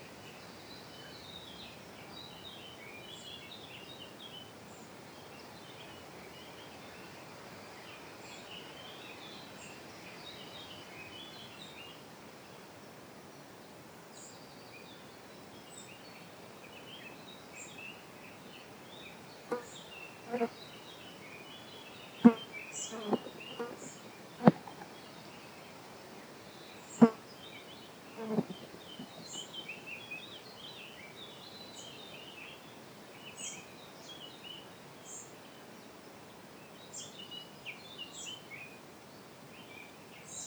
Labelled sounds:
Spotted Flycatcher (Muscicapa striata)
- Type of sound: call